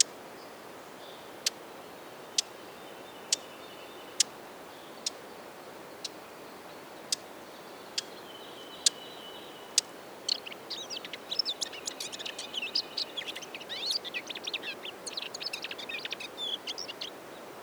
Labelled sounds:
Lesser Whitethroat (Curruca curruca)